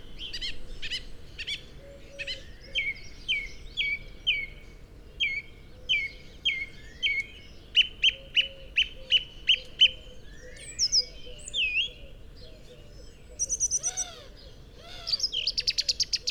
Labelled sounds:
Song Thrush (Turdus philomelos)
- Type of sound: song